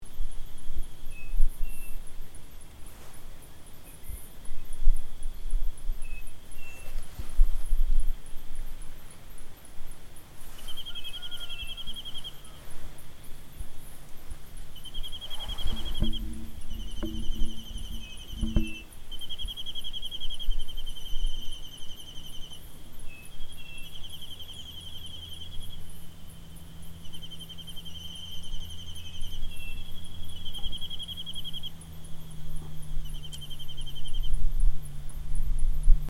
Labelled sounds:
Striped Cuckoo (Tapera naevia)
- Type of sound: song
- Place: Andes, Heliconia, Antioquia, Colombia
- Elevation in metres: 1900
- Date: 2017-07-02 08:30
- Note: Male heard on forest interior from canopy. Recording distance was 10 meters